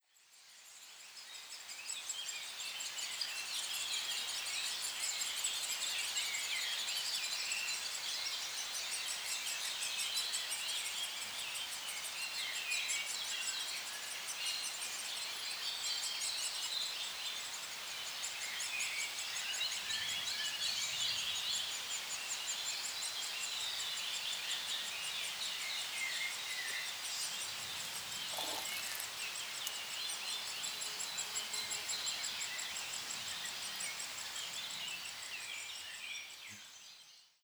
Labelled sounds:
Great Spotted Woodpecker (Dendrocopos major)
- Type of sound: begging call
- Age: juvenile
- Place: Faraone, TE, Italy
- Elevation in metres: 260
- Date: 2018-05-12 11:30
- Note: Nest about 10 meters high on a poplar